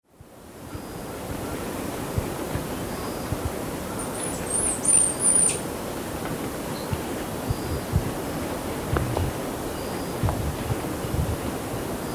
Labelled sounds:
Chestnut-capped Brushfinch (Arremon brunneinucha)
- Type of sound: song
- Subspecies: frontalis
- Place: Carchi: Chilma, Ecuador
- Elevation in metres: 2305
- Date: 2002-04-05 18:10